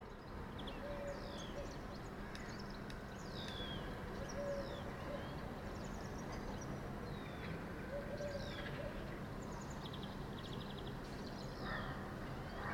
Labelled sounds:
European Greenfinch (Chloris chloris)
- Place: Aydın, Aydın Merkez, Aydın, Turkey
- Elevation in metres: 50
- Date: 2023-03-11 09:30